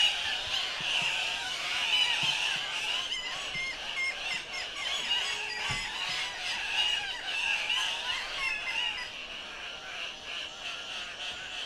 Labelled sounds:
Andean Cock-of-the-rock (Rupicola peruvianus)
- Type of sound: song
- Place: Paz de las Aves, Pichincha, Ecuador
- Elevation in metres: 1800
- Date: 2019-08-30 06:30
- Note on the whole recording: leck. several males together.. probably 15 males